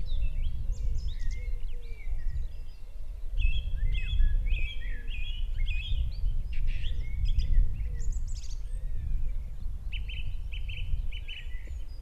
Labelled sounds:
Song Thrush (Turdus philomelos)
- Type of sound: song